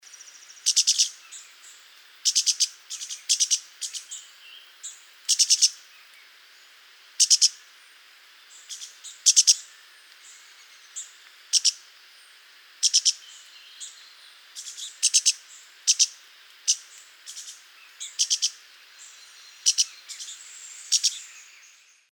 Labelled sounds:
Star-throated Antwren (Rhopias gularis)
- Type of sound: call, call b
- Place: Intervales State Park. Carmo road, Brazil
- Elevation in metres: 800
- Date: 2004-04-07 06:49